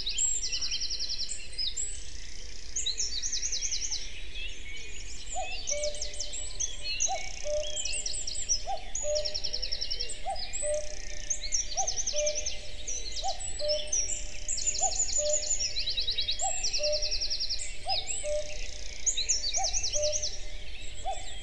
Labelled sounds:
Common Cuckoo (Cuculus canorus)